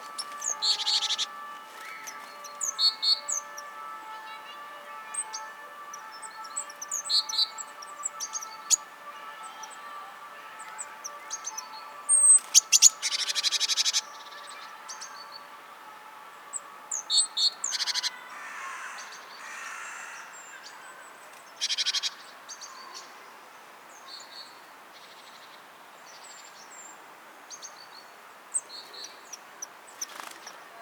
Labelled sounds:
Great Tit (Parus major)
- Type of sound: call
- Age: adult
- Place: Jardin des Plantes (near Paris), Arrondissement de Paris, Île-de-France, France
- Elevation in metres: 30
- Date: 2020-01-08 12:30
- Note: Two birds chatting while foraging in shrubs in a public park. Background noises: loud emergency sirens, park noises Equipment: Tascam DR-100mkIII + Sennheiser ME66/K6 Distance: <2m Edits: -6dB high-pass filter at 1400Hz